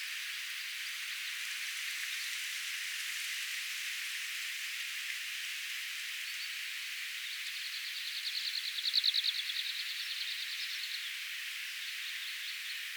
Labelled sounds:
Arctic Warbler (Phylloscopus borealis)
- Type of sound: song